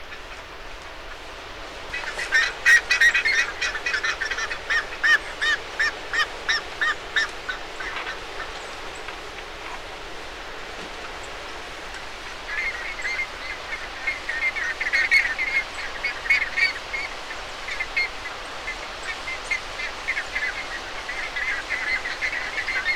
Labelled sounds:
Buff-necked Ibis (Theristicus caudatus)
- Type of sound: flight call
- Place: Aparados da Serra, Rio Grande do Sul, Brazil
- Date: 2005-08-06 12:00
- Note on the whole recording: ID certainty 100%. (Archiv. tape 381 side B track 12 seq. A)